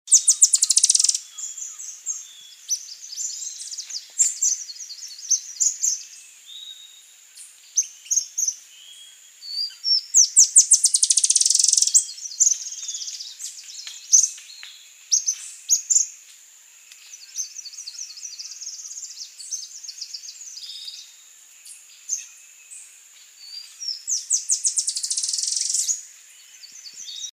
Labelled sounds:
Ash-winged Antwren (Euchrepomis spodioptila)
- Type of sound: song
- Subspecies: spodioptila
- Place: Rio Grande, Sierra de Imataca, Bolívar, Venezuela
- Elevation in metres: 300
- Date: 2009-03-29